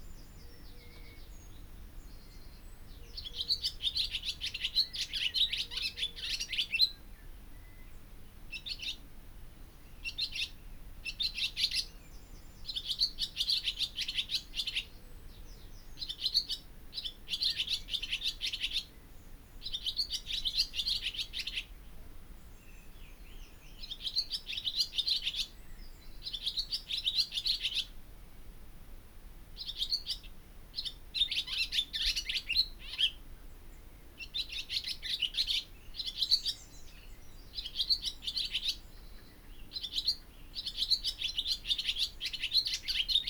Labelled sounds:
Barn Swallow (Hirundo rustica)
- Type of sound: song